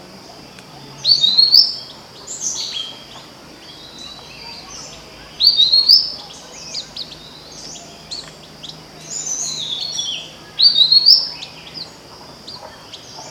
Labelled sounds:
Grey-headed Canary-flycatcher (Culicicapa ceylonensis)
- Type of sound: full song